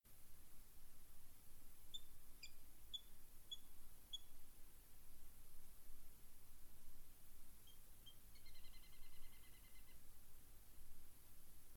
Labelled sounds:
Little Grebe (Tachybaptus ruficollis)
- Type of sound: call, flight call, nocturnal flight call
- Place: Flamborough, East Riding of Yorkshire, England, United Kingdom
- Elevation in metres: 50
- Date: 2021-07-13 01:06